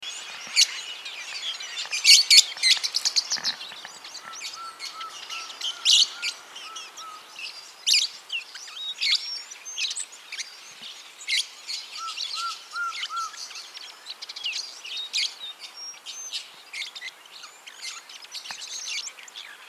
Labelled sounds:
Yellow-collared Lovebird (Agapornis personatus)
- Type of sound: call
- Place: nr Simba Lodge, Tarangire NP, Babati, Manyara Region, Tanzania
- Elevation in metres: 1000
- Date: 2017-10-27 10:38